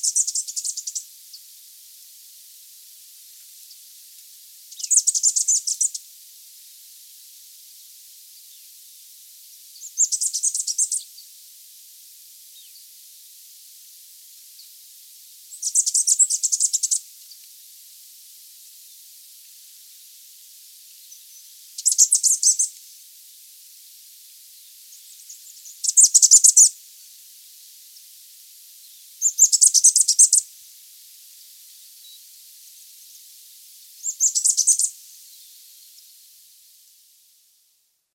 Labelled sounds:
Tamarugo Conebill (Conirostrum tamarugense)
- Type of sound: song